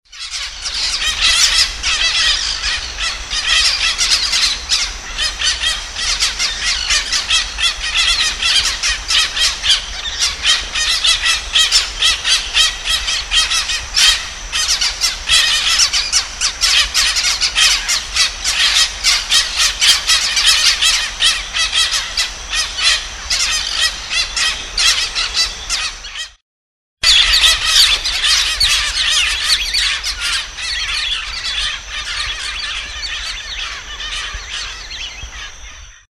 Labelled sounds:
Caica Parrot (Pyrilia caica)
- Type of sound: call
- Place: Montagne des chevaux - Roura, French Guiana
- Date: 2010-04-18 08:15